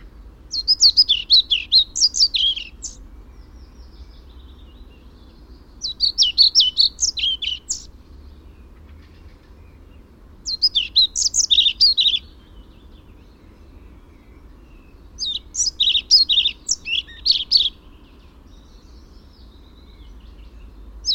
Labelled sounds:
European Pied Flycatcher (Ficedula hypoleuca)
- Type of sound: song